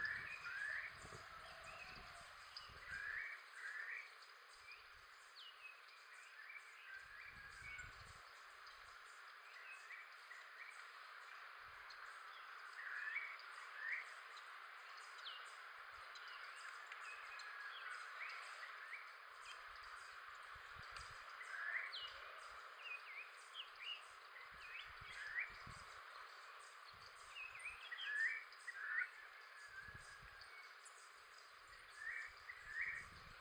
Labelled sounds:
Ruddy Foliage-gleaner (Clibanornis rubiginosus)
- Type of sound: call
- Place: Miramundo, Chalatenango., El Salvador
- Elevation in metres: 2200
- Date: 2015-11-10 07:30